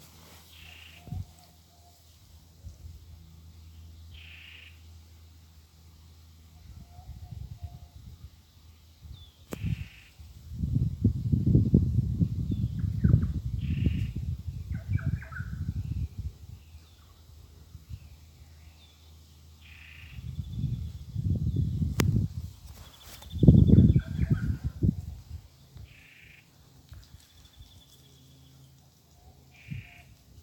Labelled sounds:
Varied Triller (Lalage leucomela)
- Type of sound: song
- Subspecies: rufiventris
- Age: adult
- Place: Lee Point, Darwin Municipality, Northern Territory, Australia
- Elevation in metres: 10
- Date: 2021-09-02 08:04